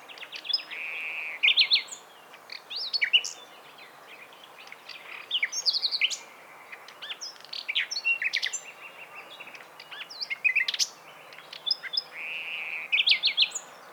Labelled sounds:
Common Nightingale (Luscinia megarhynchos)
- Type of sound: song